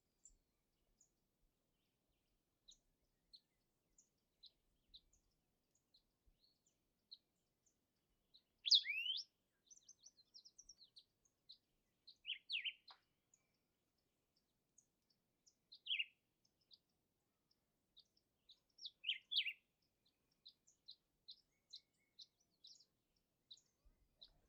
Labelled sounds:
Cuban Vireo (Vireo gundlachii)
- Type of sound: song